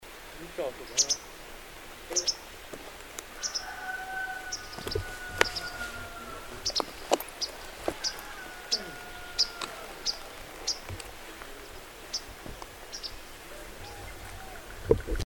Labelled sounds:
Japanese Wagtail (Motacilla grandis)
- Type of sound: flight call
- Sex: male
- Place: Fushi Reservoir, Huzhou, Zhejiang, China
- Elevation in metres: 110
- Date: 2022-02-27 11:00
- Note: 0-6s call from an alba; 7-14s from the grandis